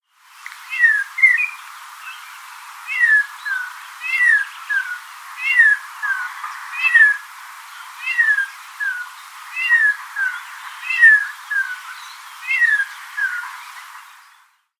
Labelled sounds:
Chorister Robin-Chat (Cossypha dichroa)
- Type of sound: call
- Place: Port Alfred, Eastern Cape, South Africa
- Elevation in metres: 0
- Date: 2016-08-31 09:05
- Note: Typical call notes given from a bird hidden in thick coastal bush